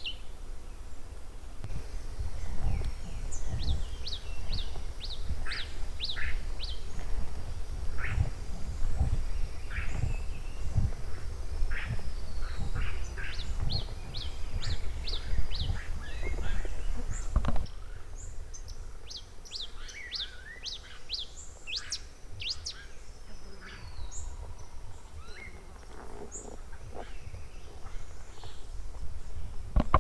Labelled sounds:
Red Pileated Finch (Coryphospingus cucullatus)
- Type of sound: song